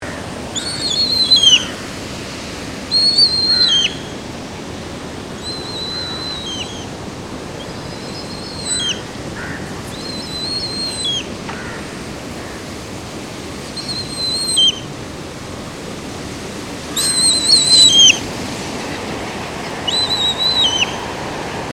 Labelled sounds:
Caspian Tern (Hydroprogne caspia)
- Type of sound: begging call, call
- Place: Salalah, Dhofar Governorate, Oman
- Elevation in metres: 0
- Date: 2018-11-19 16:00